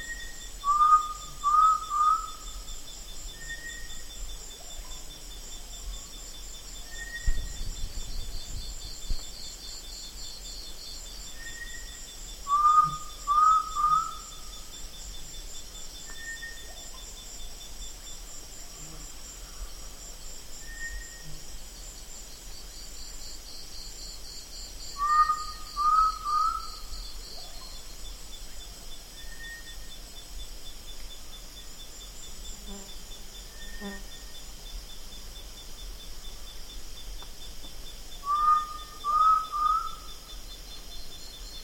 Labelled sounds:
Undulated Tinamou (Crypturellus undulatus)
- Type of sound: song